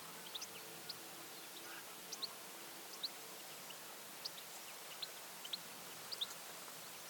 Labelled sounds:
European Goldfinch (Carduelis carduelis)
- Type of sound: flight call
- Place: Essen, Antwerpen, Vlaanderen, Belgium
- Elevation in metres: 30
- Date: 2018-10-13 00:00